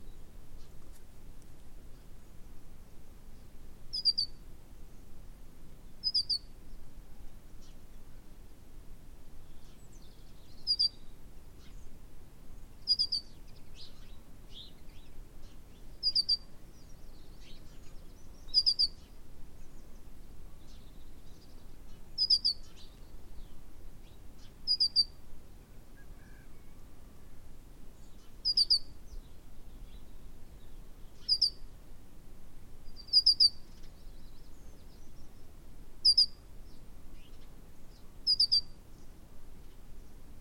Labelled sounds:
Dunnock (Prunella modularis)
- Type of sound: call